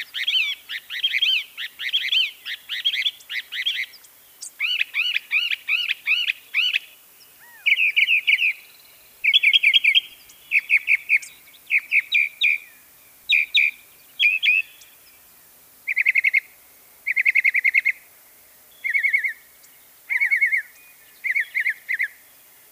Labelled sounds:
Northern Mockingbird (Mimus polyglottos)